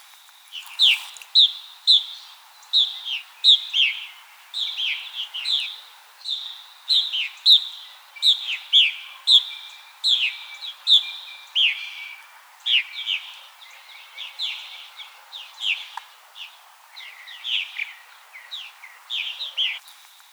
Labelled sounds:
Purple Martin (Progne subis)
- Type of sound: flight call
- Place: Wabasso Scrub Conservation Area, Indian River County, Florida, United States
- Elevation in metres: 10
- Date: 2022-03-31 11:06